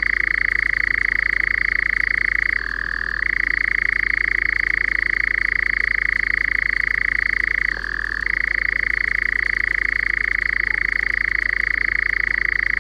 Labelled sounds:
European Nightjar (Caprimulgus europaeus)
- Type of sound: song